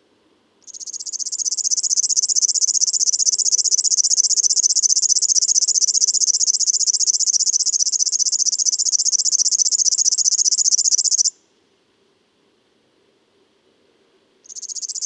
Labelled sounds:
River Warbler (Locustella fluviatilis)
- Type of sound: song